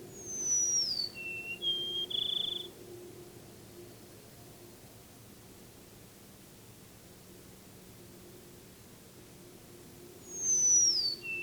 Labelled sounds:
Golden-crowned Sparrow (Zonotrichia atricapilla)
- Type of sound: song